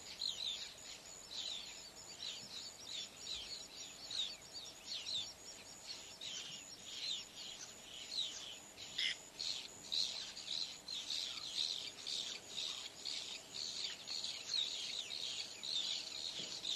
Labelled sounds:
Whiskered Tern (Chlidonias hybrida)